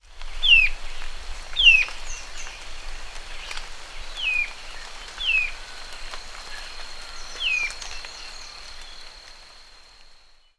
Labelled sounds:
Parker's Antbird (Cercomacroides parkeri)
- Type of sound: call
- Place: Montezuma Peak Road, Pueblo Rico, Risaralda, W Andes - Tatama National Park, Colombia
- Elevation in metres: 1300